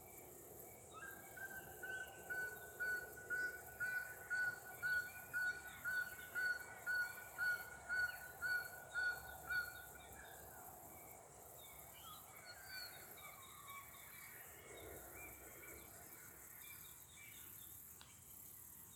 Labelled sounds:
Pale-vented Bush-hen (Amaurornis moluccana)
- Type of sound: call
- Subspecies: ruficrissa
- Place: Aspley, Brisbane City, Queensland, Australia
- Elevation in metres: 30
- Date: 2019-11-24 05:55